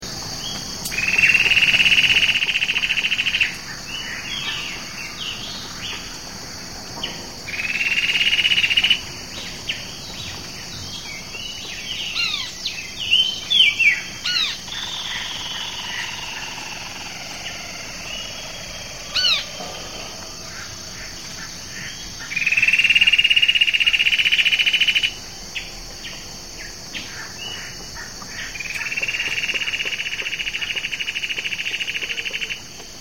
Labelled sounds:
Amazonian Streaked Antwren (Myrmotherula multostriata)
- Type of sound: alarm call, song
- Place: Behind the aserraderos, Riberalta, Beni, Bolivia
- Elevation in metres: 135
- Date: 1995-06-14 7:15